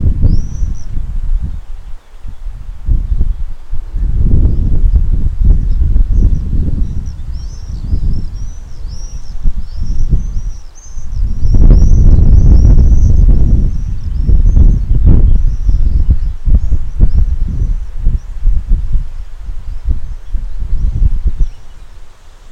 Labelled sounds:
Common Swift (Apus apus)
- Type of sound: call, flight call
- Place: Great Britain (near Ferndown), Dorset, England, United Kingdom
- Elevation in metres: 20
- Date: 2021-05-03 09:49